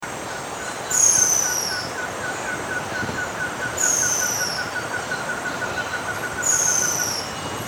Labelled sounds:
White-whiskered Puffbird (Malacoptila panamensis)
- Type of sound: song
- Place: RNA El Paujil, Santander, Colombia
- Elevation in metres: 190
- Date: 2014-03-14 07:30